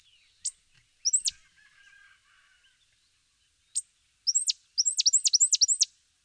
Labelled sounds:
Bridled Sparrow (Peucaea mystacalis)
- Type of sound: song
- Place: San Augustin Etla, camino al bosque, Mexico
- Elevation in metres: 1900
- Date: 2020-05-21 07:30